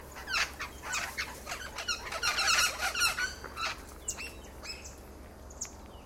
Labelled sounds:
Cuban Amazon (Amazona leucocephala)
- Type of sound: call
- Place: E side of Palpite, north of Playa Larga, Zapata, Cuba
- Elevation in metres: 3
- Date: 2010-12-07 07:15
- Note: calls of 2-3 birds initially perched then flying